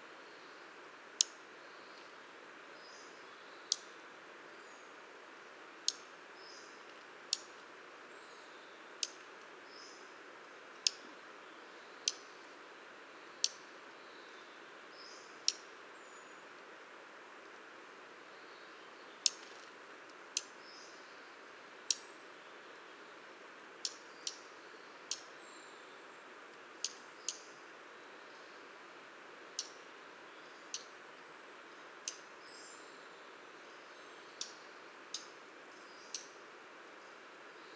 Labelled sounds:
Dark-eyed Junco (Junco hyemalis)
- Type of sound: call